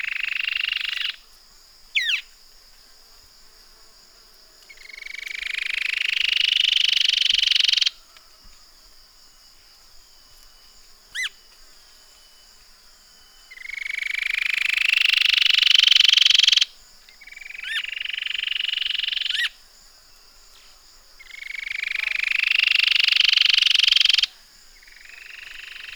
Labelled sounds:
Cherrie's Antwren (Myrmotherula cherriei)